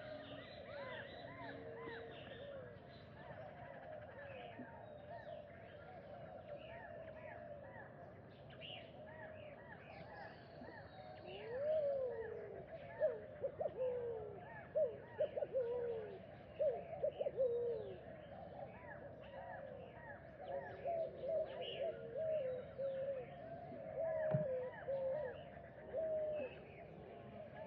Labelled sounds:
Red-billed Pigeon (Patagioenas flavirostris)